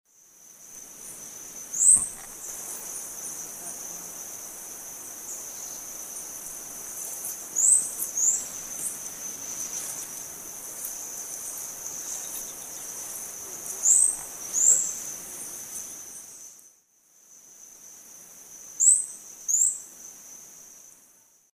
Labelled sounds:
Lafresnaye's Piculet (Picumnus lafresnayi)
- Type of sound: call
- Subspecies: lafresnayi
- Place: Napo: km 35 Narupa-Loreto road, Ecuador
- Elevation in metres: 1080